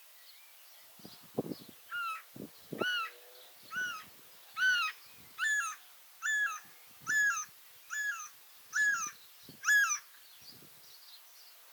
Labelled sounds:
Great Spotted Cuckoo (Clamator glandarius)
- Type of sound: call
- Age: adult
- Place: Rogliano, Haute-Corse, Corse, France
- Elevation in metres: 0
- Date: 2021-04-03 12:30